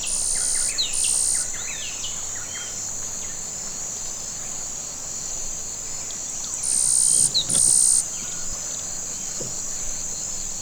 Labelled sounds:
Yellow-browed Sparrow (Ammodramus aurifrons)
- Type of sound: song
- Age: adult
- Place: Playón Rio Orteguaza - Vereda Canelos, Colombia
- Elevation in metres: 240
- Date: 2023-09-03 07:00